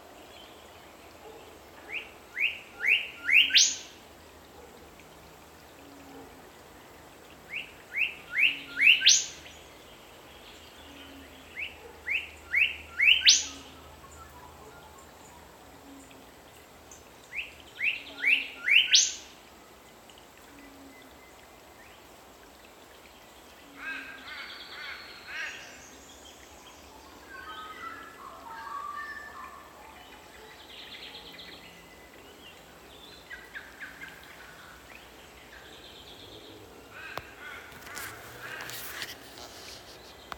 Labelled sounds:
Western Whistler (Pachycephala fuliginosa)
- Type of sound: song